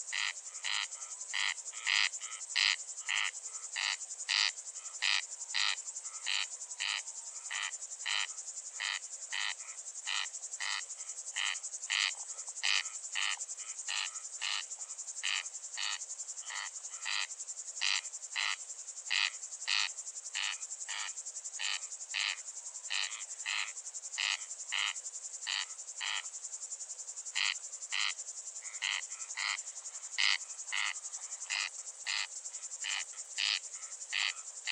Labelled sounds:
Corn Crake (Crex crex)
- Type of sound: song